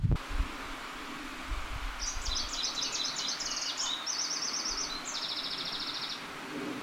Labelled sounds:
Greenish Warbler (Phylloscopus trochiloides)
- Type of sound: imitation, song
- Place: Świeradów-Zdrój, lubański, Dolnośląskie, Poland
- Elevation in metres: 480
- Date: 2020-05-06 16:00
- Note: mimicry of Troglodytes troglodytes